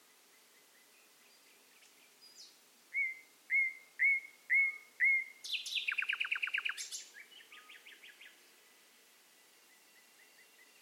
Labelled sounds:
Common Nightingale (Luscinia megarhynchos)
- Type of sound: song